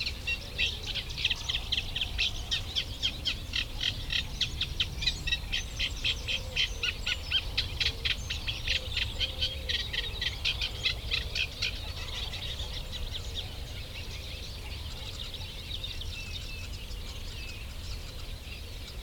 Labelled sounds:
Eurasian Reed Warbler (Acrocephalus scirpaceus)
- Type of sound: song